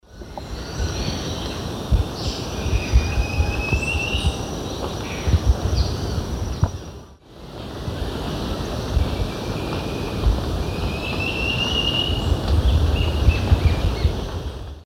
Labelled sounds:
Olivaceous Flatbill (Rhynchocyclus olivaceus)
- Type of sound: song
- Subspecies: aequinoctialis
- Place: Morona-Santiago: e-slope Cord. de Cutucú: Uuntsuants, Ecuador
- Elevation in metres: 650
- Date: 2002-01-22 10:00